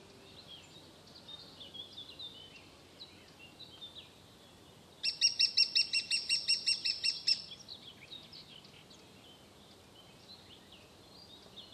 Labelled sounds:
Lesser Spotted Woodpecker (Dryobates minor)
- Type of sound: song
- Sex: male
- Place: Kozlerjeva gošča, Ljubljansko barje, Ljubljana, Slovenia
- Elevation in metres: 280
- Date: 2016-06-26 09:00